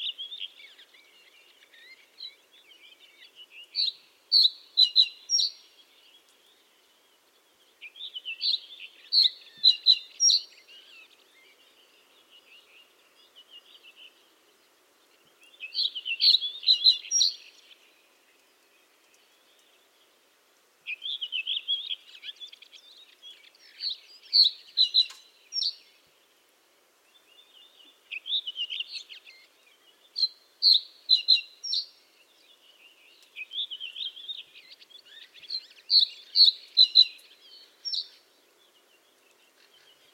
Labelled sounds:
Common Reed Bunting (Emberiza schoeniclus)
- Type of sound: song